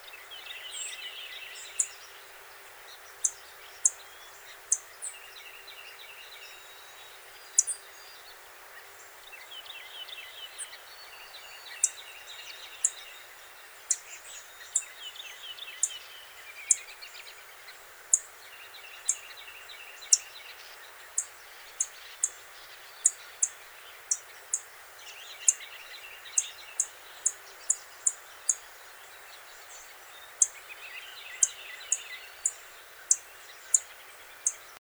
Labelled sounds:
Field Sparrow (Spizella pusilla)
- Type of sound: alarm call